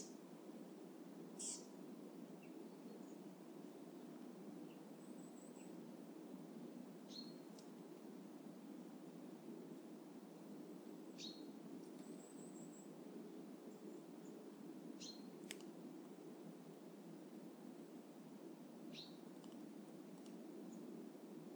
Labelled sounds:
Marsh Tit (Poecile palustris)
- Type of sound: call